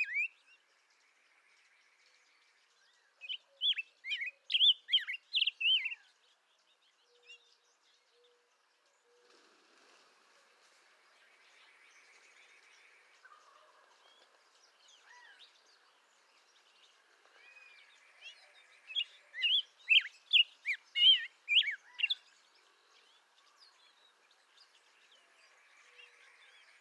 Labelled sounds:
Black-headed Grosbeak (Pheucticus melanocephalus)
- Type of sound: song